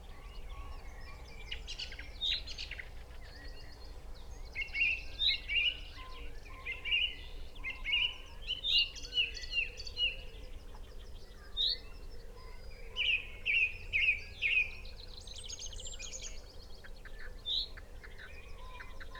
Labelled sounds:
Song Thrush (Turdus philomelos)
- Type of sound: song
- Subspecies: clarkei
- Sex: male
- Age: adult
- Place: Ryedale District, (near Helperthorpe), North Yorkshire, England, United Kingdom
- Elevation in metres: 80
- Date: 2020-04-04 06:15
- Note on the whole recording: Song thrush song soundscape ... xlr mics in a SASS on a tripod to a Zoom H5 ... not filtered .. . background noise ... taken from extended recording